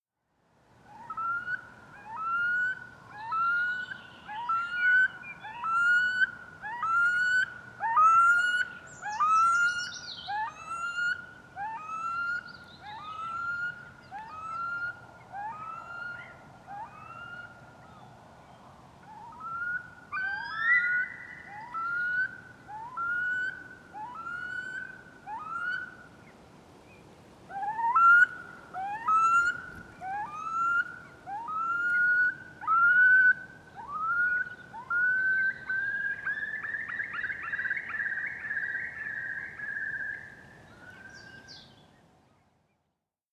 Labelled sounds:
Eurasian Curlew (Numenius arquata)
- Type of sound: flight call, song
- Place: Skärjavan, Rönnholm, Nordmaling Municipality, Västerbottens län, Sweden
- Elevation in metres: 10
- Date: 2021-05-13 10:00